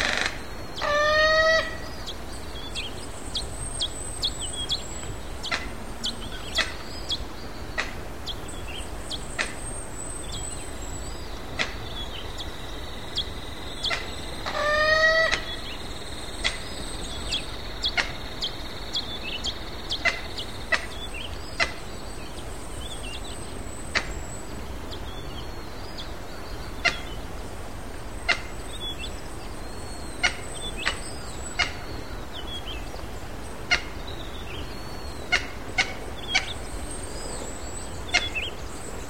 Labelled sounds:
Hooded Mountain Toucan (Andigena cucullata)